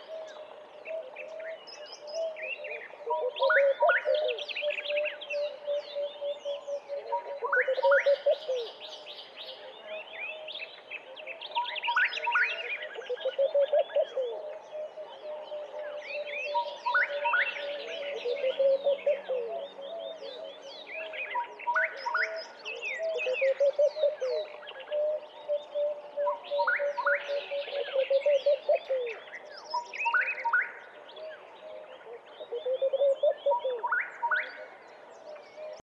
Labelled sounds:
Laughing Dove (Spilopelia senegalensis)
- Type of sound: song